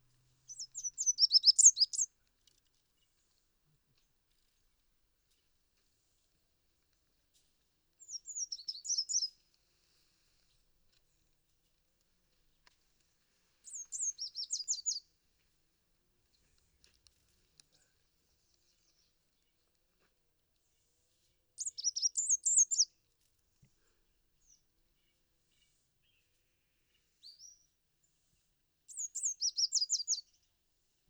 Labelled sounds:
Red Warbler (Cardellina rubra)
- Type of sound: song
- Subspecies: rowleyi
- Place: San José del Pacifico, San Mateo Río Hondo, Oaxaca, Mexico
- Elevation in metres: 2500
- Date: 2024-03-09 09:39